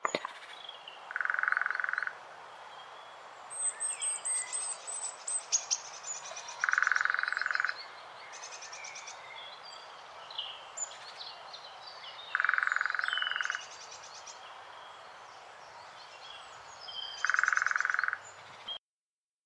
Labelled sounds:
Lesser Spotted Woodpecker (Dryobates minor)
- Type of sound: drumming
- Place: Great Britain (near Highstreet Green), Surrey, England, United Kingdom
- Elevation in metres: 40
- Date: 2020-03-01 10:55